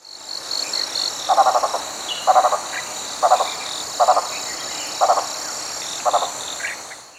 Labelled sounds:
Blue-bearded Bee-eater (Nyctyornis athertoni)
- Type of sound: call
- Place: Bardia National Park, Bheri, Mid-Western Region, Nepal
- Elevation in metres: 160
- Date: 2013-01-02 14:30